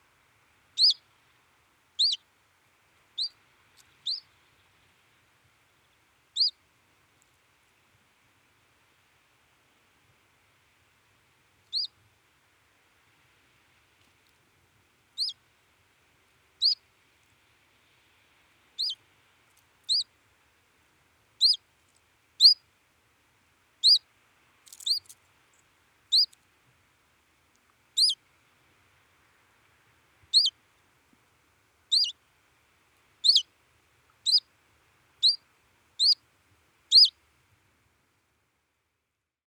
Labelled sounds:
Common Chiffchaff (Phylloscopus collybita)
- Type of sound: call